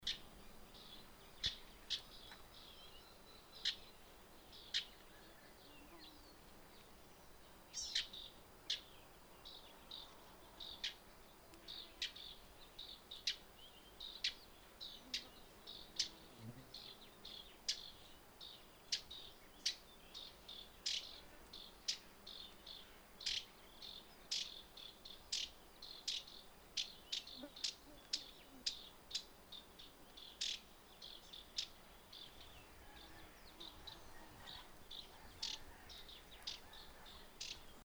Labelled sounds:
House Wren (Troglodytes aedon)
- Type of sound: call
- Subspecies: parkmanii
- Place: Meling Ranch, Sierra San Pedro Martir, Baja California, Mexico
- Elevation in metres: 600
- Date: 2010-09-26